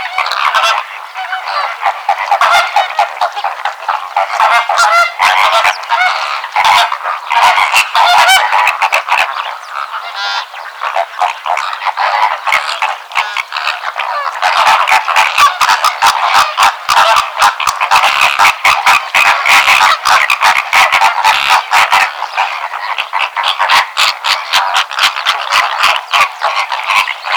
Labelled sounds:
Greater Flamingo (Phoenicopterus roseus)